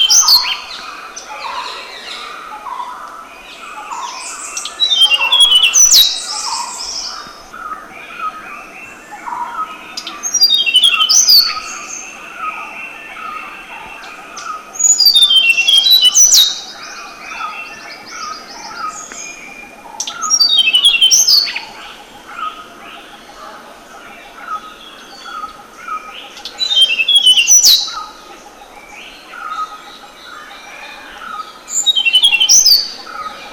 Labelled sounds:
Tickell's Blue Flycatcher (Cyornis tickelliae)
- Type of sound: song